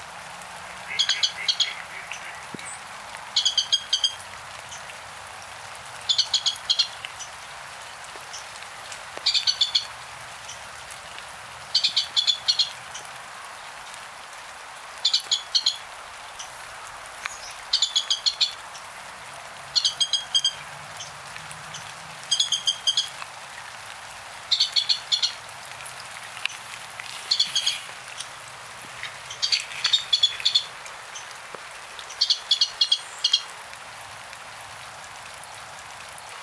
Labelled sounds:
Virginia Rail (Rallus limicola)
- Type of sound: call